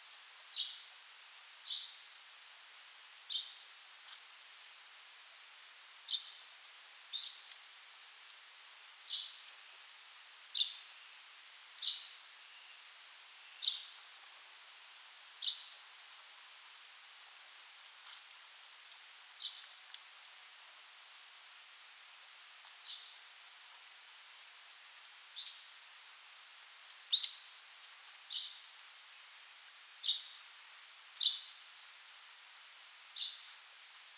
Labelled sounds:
Eurasian Crag Martin (Ptyonoprogne rupestris)